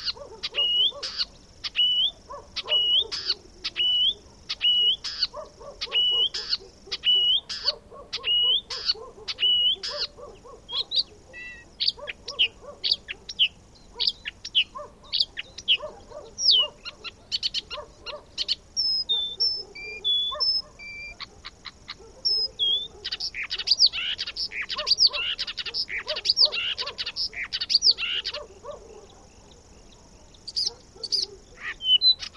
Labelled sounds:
Blyth's Reed Warbler (Acrocephalus dumetorum)
- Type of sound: song